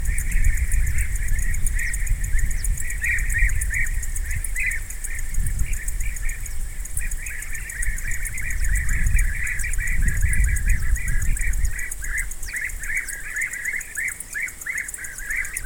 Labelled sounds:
European Bee-eater (Merops apiaster)
- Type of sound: call, flight call
- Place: Atessa, Province of Chieti, Abruzzo, Italy
- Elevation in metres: 150
- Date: 2023-08-14 18:00
- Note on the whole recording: Flock flying and feeding on electrical cable